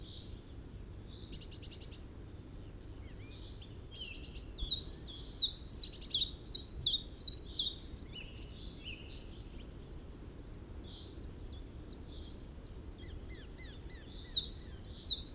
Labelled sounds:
Common Chiffchaff (Phylloscopus collybita)
- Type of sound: song
- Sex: male
- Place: Ryedale District (near West Heslerton), North Yorkshire, England, United Kingdom
- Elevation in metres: 160
- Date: 2012-04-09 08:05